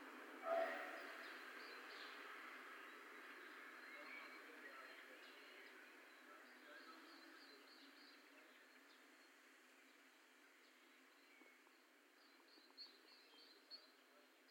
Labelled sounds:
Common Blackbird (Turdus merula)